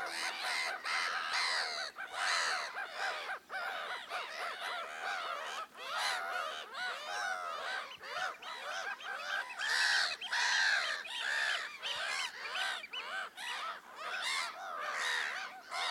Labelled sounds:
Black-headed Gull (Chroicocephalus ridibundus)
- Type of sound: call